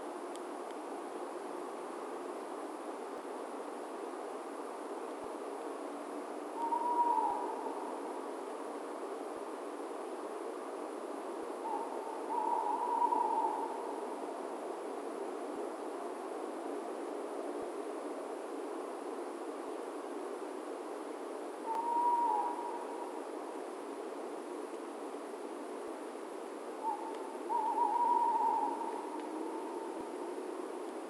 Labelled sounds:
Tawny Owl (Strix aluco)